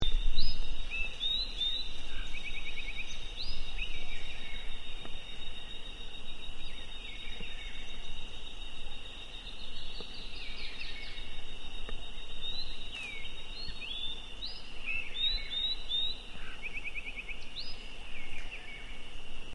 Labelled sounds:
Epaulet Oriole (Icterus cayanensis)
- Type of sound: song
- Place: Cristalino Jungle Lodge, MT, Brazil
- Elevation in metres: 260
- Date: 2011-10-07 07:50